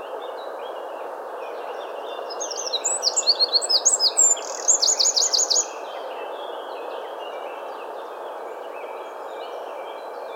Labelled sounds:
Eurasian Wren (Troglodytes troglodytes)
- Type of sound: song